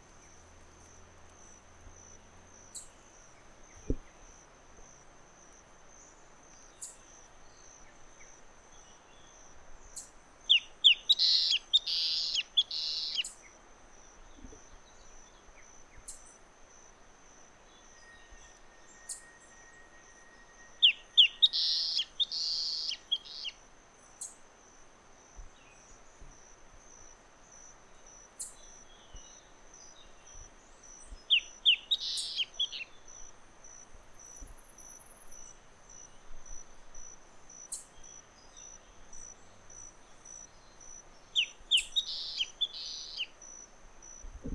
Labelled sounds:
Santa Marta Antbird (Drymophila hellmayri)
- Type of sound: song